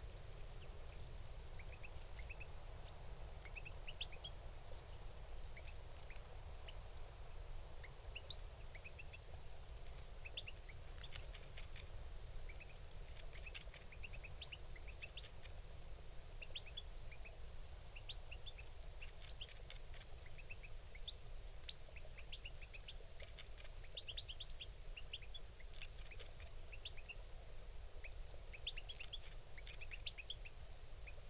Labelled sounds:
European Goldfinch (Carduelis carduelis)